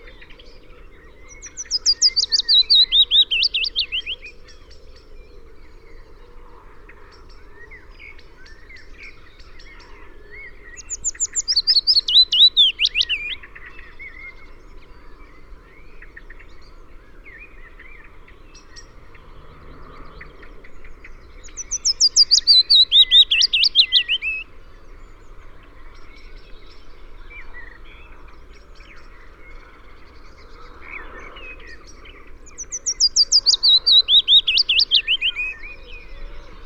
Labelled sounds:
Willow Warbler (Phylloscopus trochilus)
- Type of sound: song